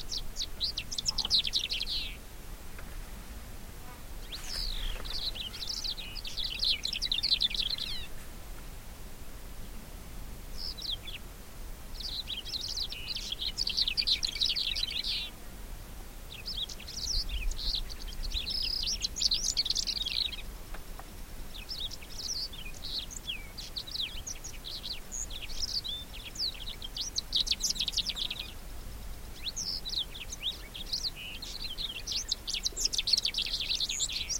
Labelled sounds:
Fawn-colored Lark (Calendulauda africanoides)
- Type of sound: song